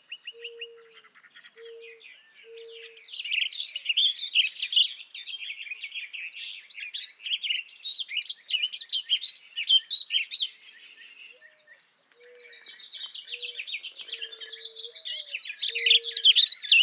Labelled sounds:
Warbling Vireo (Vireo gilvus)
- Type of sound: song